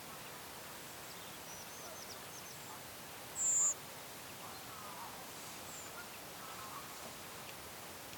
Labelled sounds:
Redwing (Turdus iliacus)
- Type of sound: flight call
- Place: Essen, Antwerpen, Vlaanderen, Belgium
- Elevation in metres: 30
- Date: 2018-10-21 00:00